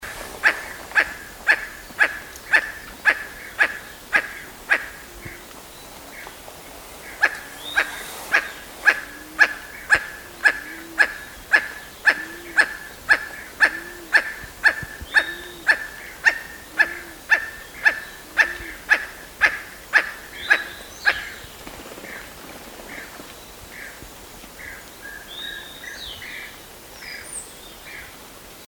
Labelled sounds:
White-throated Toucanet (Aulacorhynchus albivitta)
- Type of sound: song
- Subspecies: griseigularis
- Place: RNA Loro Orejiamarillo, Jardín, Antioquia, Colombia
- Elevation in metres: 2900
- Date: 2007-02-16 07:08
- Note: First few seconds cut off